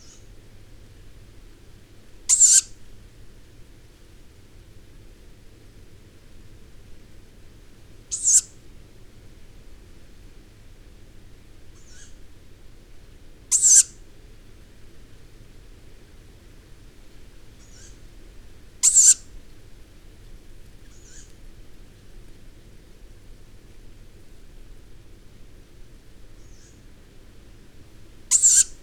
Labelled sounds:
Tawny Owl (Strix aluco)
- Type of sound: call